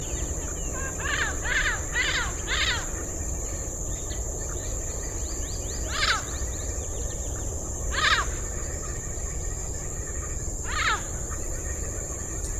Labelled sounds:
Yellow-headed Amazon (Amazona oratrix)
- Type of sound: call
- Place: Cosoleacaque, Veracruz, Mexico
- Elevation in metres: 10
- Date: 2016-08-18 08:00